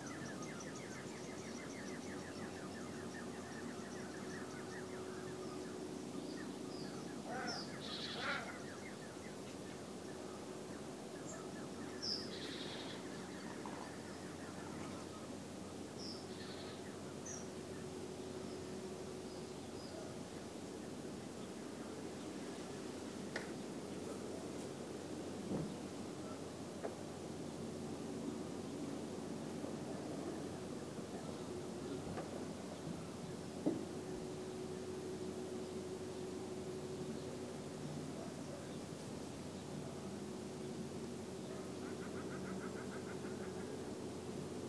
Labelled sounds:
Common Shelduck (Tadorna tadorna)